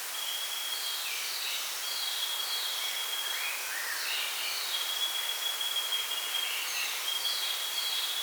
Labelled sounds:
Sharpe's Akalat (Sheppardia sharpei)
- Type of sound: call
- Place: Dibililo camp, Mafwemiro forest, Mpwapwa, Dodoma Region, Tanzania
- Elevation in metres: 1972
- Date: 2019-06-09 07:12